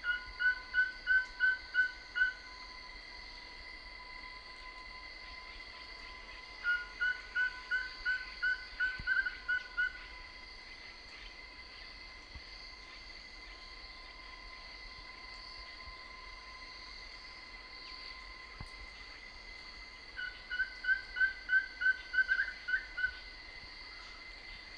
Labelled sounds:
Wing-barred Piprites (Piprites chloris)
- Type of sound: song